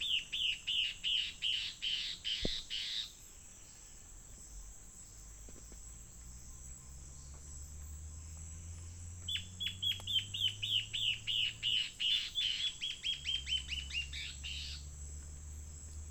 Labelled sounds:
Peruvian Warbling Antbird (Hypocnemis peruviana)
- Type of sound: song